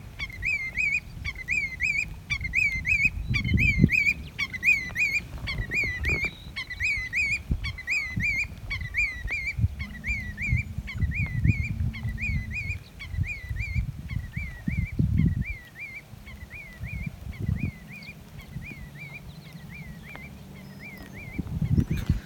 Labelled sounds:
Willet (Tringa semipalmata)
- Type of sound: flight call
- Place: Arapaho NWR Auto Tour, Jackson Cty, Colorado, United States
- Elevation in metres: 2500
- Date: 2020-05-04 9:26